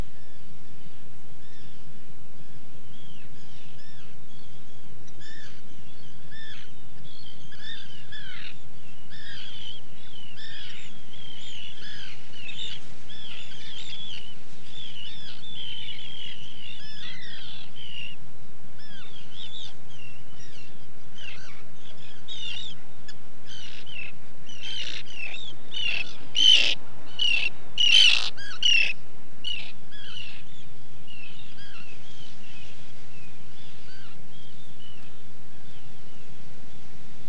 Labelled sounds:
Common Tern (Sterna hirundo)
- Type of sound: flight call
- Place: Carne, Wexford, County Wexford, Ireland
- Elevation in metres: 0
- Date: 2022-07-19 07:30